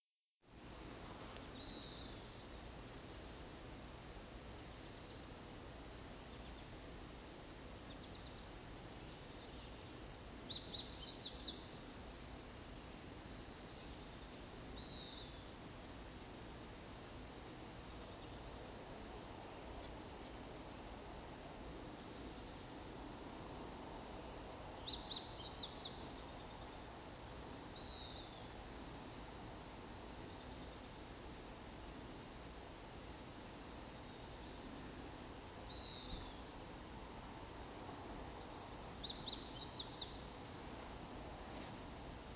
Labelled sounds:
Indigo Bunting (Passerina cyanea)
- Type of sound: song
- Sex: male
- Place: Chip Ross Park (near Corvallis), Benton County, Oregon, United States
- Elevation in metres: 220
- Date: 2023-06-17 08:00
- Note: Audio collected today while observing an Indigo Bunting, recorded on my smartphone, other species recorded includes Western Wood-Pewee and Orange-Crowned Warbler, bunting sings fairly clearly 3 times throughout